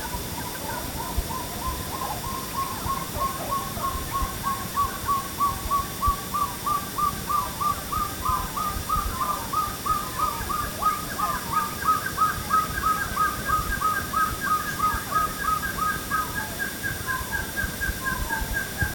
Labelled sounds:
Chestnut-bellied Partridge (Arborophila javanica)
- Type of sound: duet, song
- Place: Gede Pangrango National Park, West Java Province, Java, Indonesia
- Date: 1994-09-13
- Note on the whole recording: duetting birds